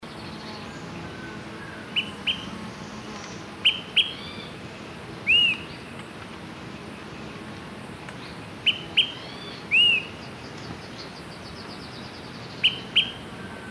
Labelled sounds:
Smoke-colored Pewee (Contopus fumigatus)
- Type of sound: call, song
- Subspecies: zarumae
- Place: Pichincha: Tandayapa ridge 3 km SSW Tandayapa, Ecuador
- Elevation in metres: 2300
- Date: 1997-05-03 08:30